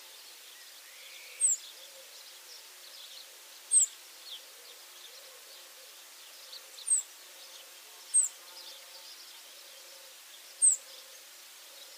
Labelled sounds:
Rock Bunting (Emberiza cia)
- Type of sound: alarm call